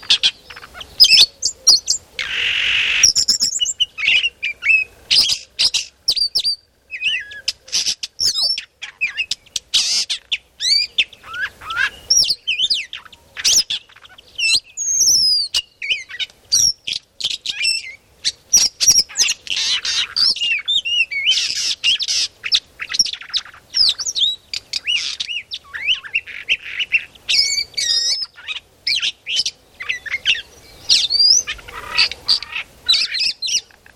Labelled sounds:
Mocking Cliff Chat (Thamnolaea cinnamomeiventris)
- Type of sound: song